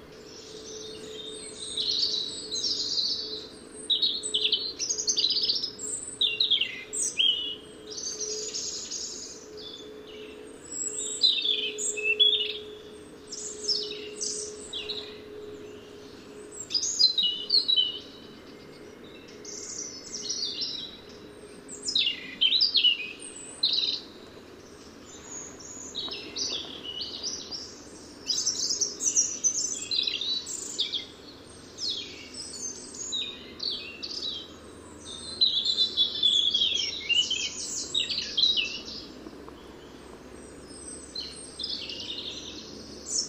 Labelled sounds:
European Robin (Erithacus rubecula)
- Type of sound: song